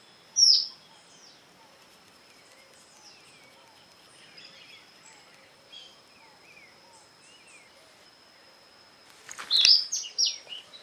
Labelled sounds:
Greenish Elaenia (Myiopagis viridicata)
- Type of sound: call
- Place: Taquaral de Goiás, Taquaral de Goiás, Goiás, Brazil
- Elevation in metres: 750
- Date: 2022-01-05 10:25